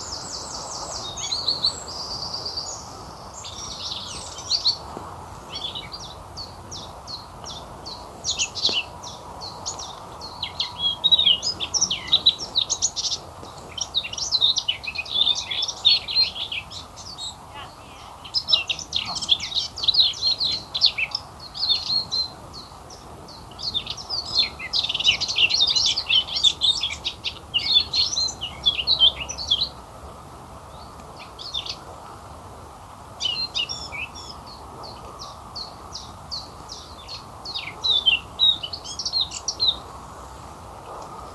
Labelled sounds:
Eurasian Blackcap (Sylvia atricapilla)
- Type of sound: song